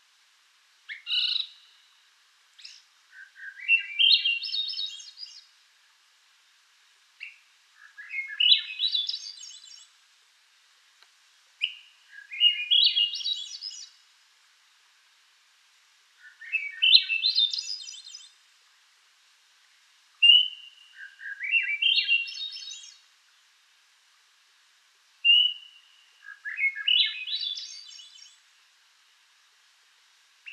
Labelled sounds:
Swainson's Thrush (Catharus ustulatus)